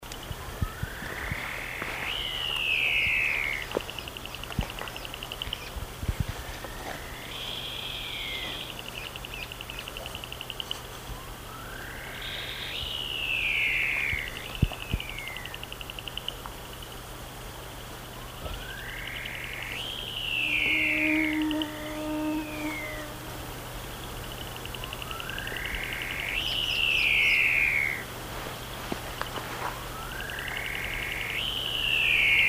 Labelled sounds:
Swallow-tailed Nightjar (Uropsalis segmentata)
- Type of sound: males, after playback
- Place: Peru Pillahuata, Cusco 2700 song, songs of, Peru
- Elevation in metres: 2
- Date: 2008-11-11 19:00